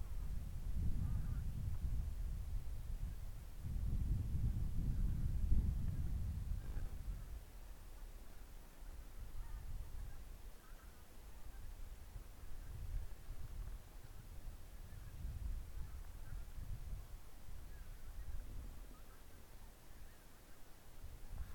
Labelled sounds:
Pink-footed Goose (Anser brachyrhynchus)
- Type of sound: flight call